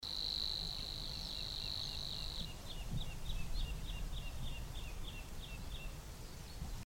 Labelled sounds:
Woodlark (Lullula arborea)
- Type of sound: song
- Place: Ammersee-Ammer River mouth trails, Oberbayern, Bayern, Germany
- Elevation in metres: 550
- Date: 2017-05-13 12:00
- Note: Same bird recoded 40 sec before the one in XC386053. Same recording as XC386196. Editing: None. Equipment: Olympus WS-822 digital recorder with Audio-technica ATR 6550 shotgun